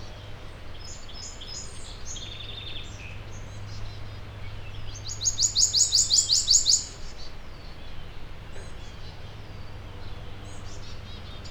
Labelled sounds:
Prothonotary Warbler (Protonotaria citrea)
- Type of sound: song